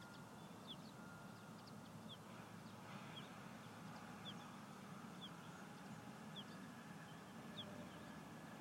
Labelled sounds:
Isabelline Wheatear (Oenanthe isabellina)
- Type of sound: alarm call
- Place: Arrondissement de Pontarlier (near Houtaud), Doubs, Bourgogne-Franche-Comté, France
- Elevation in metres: 800
- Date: 2021-09-17 09:00
- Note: MEGA here... first record in the area. Alarm when a Hen Harrier passed